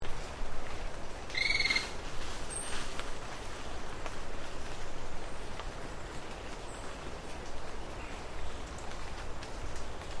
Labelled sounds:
Eye-ringed Tody-Tyrant (Hemitriccus orbitatus)
- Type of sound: song
- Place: Reserva Ecológica de Guapi Açu (REGUA), RJ, Brazil
- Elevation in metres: 30
- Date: 2011-11-16 08:43
- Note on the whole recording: Extended cut of natural song. Recorded along the "Green trail" which is away from the main lodge grounds and wetlands and heads into the higher hills in the reserve